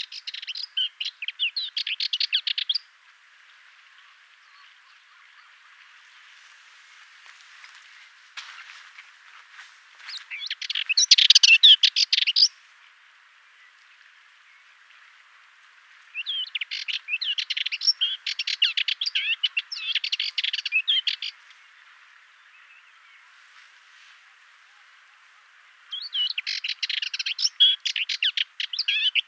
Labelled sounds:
Sardinian Warbler (Curruca melanocephala)
- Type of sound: song